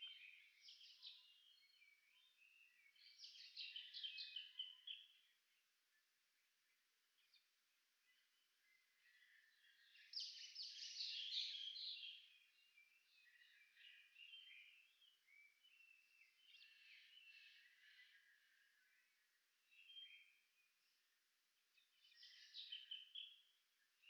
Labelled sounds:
Black Bulbul (Hypsipetes leucocephalus)
- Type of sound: call